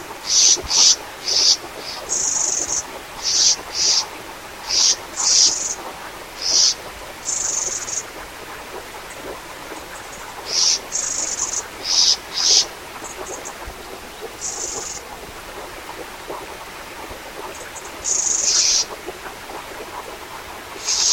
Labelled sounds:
Common Nightingale (Luscinia megarhynchos)
- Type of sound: call
- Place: Martviloto, Strelcha, Pazardzhik Province, Bulgaria
- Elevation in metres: 480
- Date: 2015-08-02 19:19